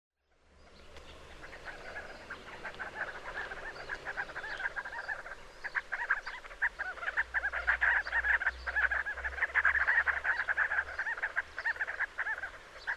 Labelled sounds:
Crowned Sandgrouse (Pterocles coronatus)
- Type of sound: flight call
- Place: Oman, Mudayy
- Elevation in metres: 550
- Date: 2023-01-24 10:00